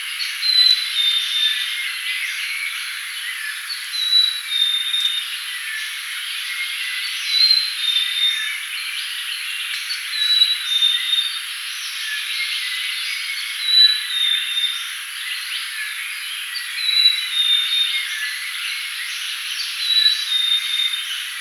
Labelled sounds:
Swynnerton's Robin (Swynnertonia swynnertoni)
- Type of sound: song